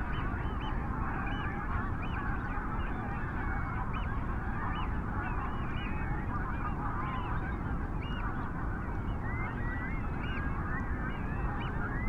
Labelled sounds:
Pink-footed Goose (Anser brachyrhynchus)